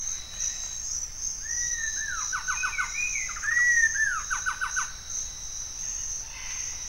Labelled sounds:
Coraya Wren (Pheugopedius coraya)
- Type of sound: song
- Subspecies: herberti
- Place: Carajás, Aguas Claras area, Pará, Brazil
- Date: 2005-01-11 06:30
- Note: ID certainty 100%. (Archiv. tape 351 side B track 30 seq. B)